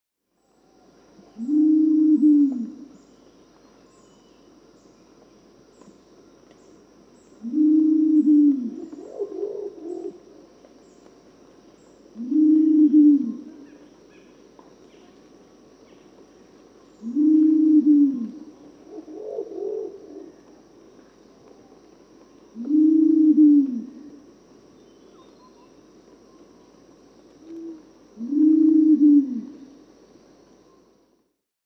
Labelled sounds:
Green Imperial Pigeon (Ducula aenea)
- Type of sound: song
- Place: Kudawa area, Sri Lanka
- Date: 2016-04-01 7:00